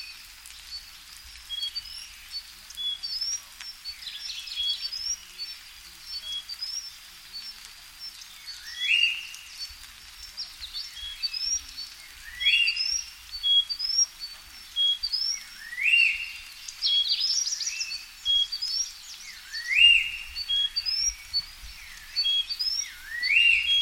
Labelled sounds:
Red-winged Laughingthrush (Trochalopteron formosum)
- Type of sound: song